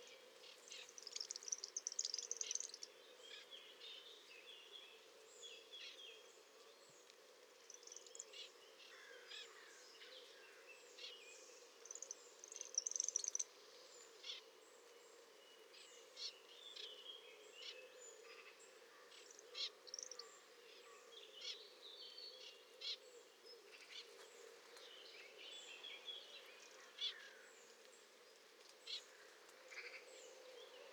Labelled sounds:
Common Grasshopper Warbler (Locustella naevia)